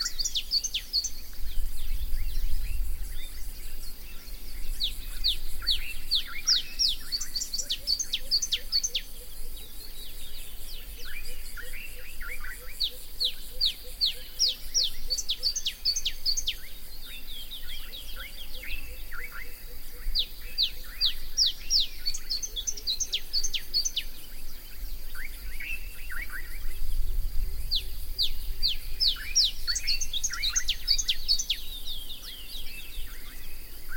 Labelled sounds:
Bronzy Sunbird (Nectarinia kilimensis)
- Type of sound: song